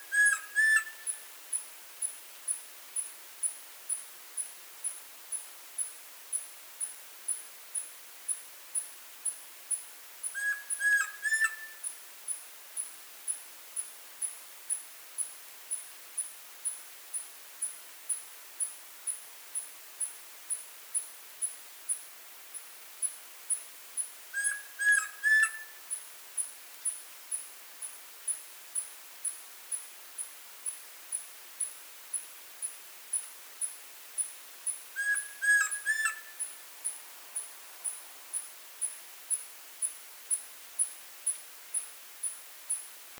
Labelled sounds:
Rusty-tinged Antpitta (Grallaria przewalskii)
- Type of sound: song